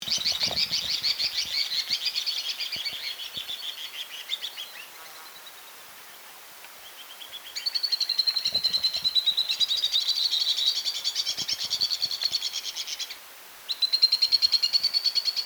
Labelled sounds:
White-throated Swift (Aeronautes saxatalis)
- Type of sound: call
- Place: Elko County, Nevada, United States
- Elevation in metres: 2200
- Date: 2018-07-09 08:00
- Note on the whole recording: About 80ft away flying around cliff nest sites, multiple individuals. Same group as XC425114